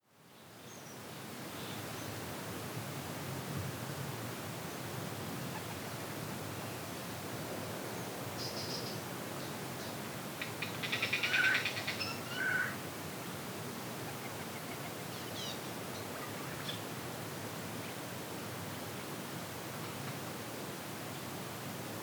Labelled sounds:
Eurasian Jay (Garrulus glandarius)
- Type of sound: call
- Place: Santiago (near Tavira), Tavira, Faro, Portugal
- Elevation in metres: 10
- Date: 2019-09-20 10:02
- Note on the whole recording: I couldn't see what it was due to the vegetation. 00:09, 00:32, 00:51, 1:10 Recorder: Zoom H1n. Windscreen: Zoom WSU-1 Editing: Audacity (High-pass filter 350Hz/6dB, 80Hz/48dB, sound normalized to -3dB)